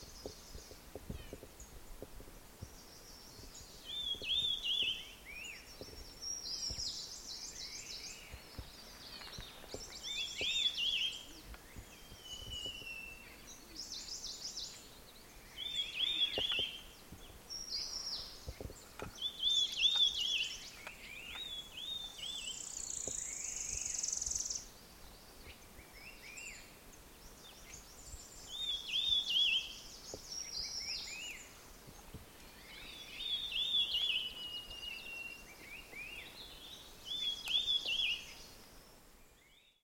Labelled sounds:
Bar-throated Minla (Actinodura strigula)
- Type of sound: song